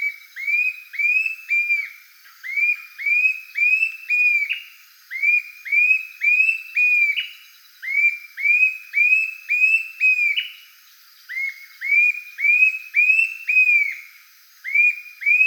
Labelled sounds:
Grey-hooded Attila (Attila rufus)
- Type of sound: song